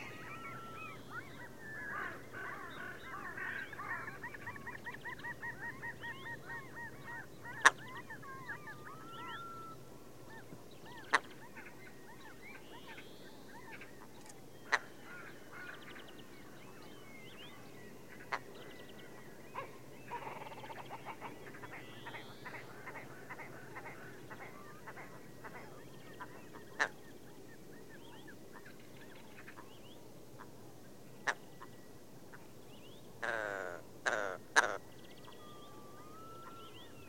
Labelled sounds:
Willow Ptarmigan (Lagopus lagopus)